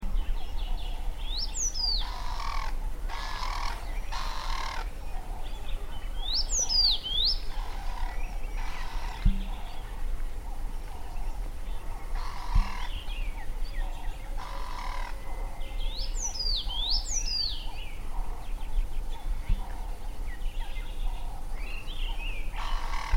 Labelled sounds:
Cabanis's Bunting (Emberiza cabanisi)
- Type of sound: song
- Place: Masuku Lodge, Choma, Southern, Zambia
- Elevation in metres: 1200
- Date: 2017-09-16 06:30